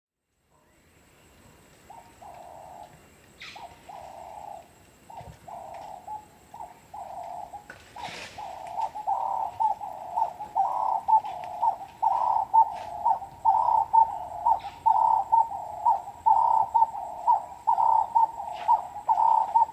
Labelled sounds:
Ring-necked Dove (Streptopelia capicola)
- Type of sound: song
- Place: Northern Tuli Game Reserve, Botswana
- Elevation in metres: 550
- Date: 2023-09-09 17:30